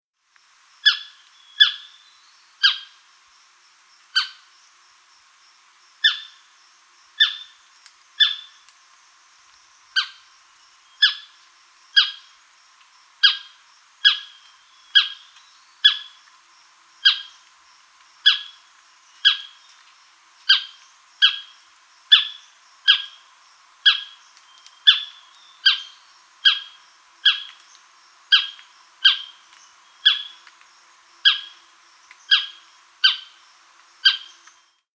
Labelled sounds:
Saffron-crested Tyrant-Manakin (Neopelma chrysocephalum)